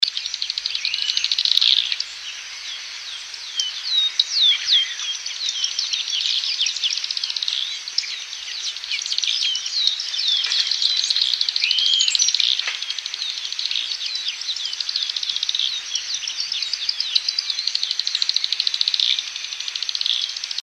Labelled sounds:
Fork-tailed Flycatcher (Tyrannus savana)
- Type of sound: flight call
- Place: Posse dos Coqueiros - Areal - RJ, Brazil
- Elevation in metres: 600
- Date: 2007-12-01 12:00